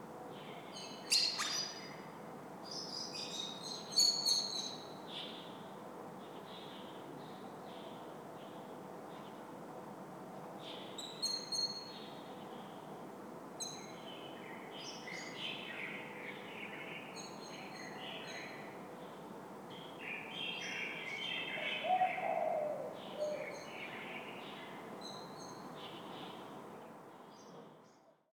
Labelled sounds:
Chinese Blackbird (Turdus mandarinus)